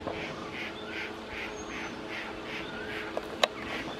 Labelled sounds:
Indian Roller (Coracias benghalensis)
- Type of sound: flight call
- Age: adult
- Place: Dhado-Carambolim, North Goa, Goa, India
- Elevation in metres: 10
- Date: 2024-03-03 12:30
- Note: Two rollers regularly seen at dhado carambolim Goa. Very silent specie but one of them took to flight and started circling around a big tree where other roller was present. That time it gave loud calls for about 10- 15 secs. I managed to record last 4 secs ir so before it again returned back to the tree